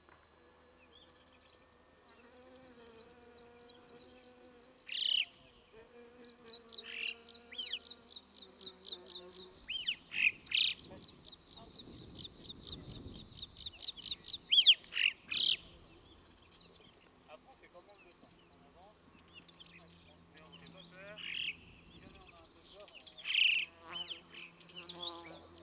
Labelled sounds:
Alpine Chough (Pyrrhocorax graculus)